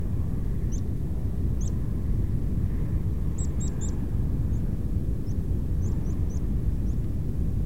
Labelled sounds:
Meadow Pipit (Anthus pratensis)
- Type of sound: flight call
- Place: Hunmanby Gap, North Yorkshire, England, United Kingdom
- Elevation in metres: 50
- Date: 2021-10-23 09:00